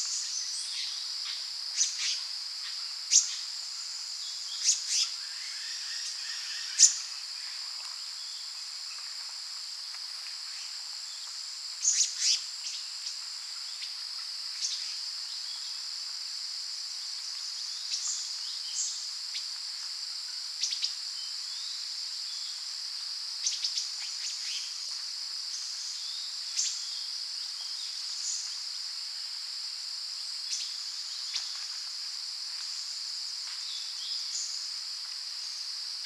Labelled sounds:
Black-naped Monarch (Hypothymis azurea)